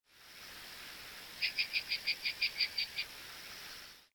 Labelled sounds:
Yellow-breasted Crake (Laterallus flaviventer)
- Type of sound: call
- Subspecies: flaviventer
- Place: Saladillo (c.6km to the NW), provincia Buenos Aires, Argentina
- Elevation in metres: 45
- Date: 2002-12-08
- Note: At less one individual with nest (eggs) at the same place. I didn´t see the bird calling